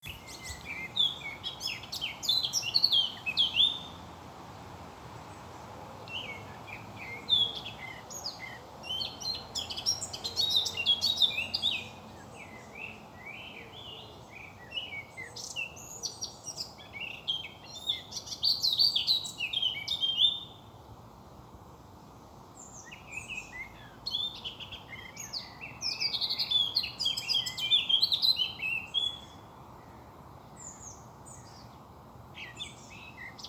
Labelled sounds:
Eurasian Blackcap (Sylvia atricapilla)
- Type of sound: dawn song
- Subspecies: atricapilla
- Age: adult
- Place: Vanadislunden (near Stockholm), Stockholm Municipality, Stockholms län, Sweden
- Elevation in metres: 40
- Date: 2023-06-27 05:59